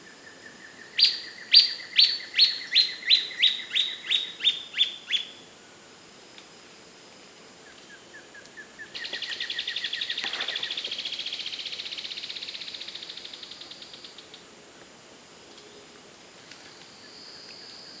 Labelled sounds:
Olivaceous Woodcreeper (Sittasomus griseicapillus)
- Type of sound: call, song
- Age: adult
- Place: Taquaral de Goiás, Taquaral de Goiás, Goiás, Brazil
- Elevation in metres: 750
- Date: 2022-09-12 7:02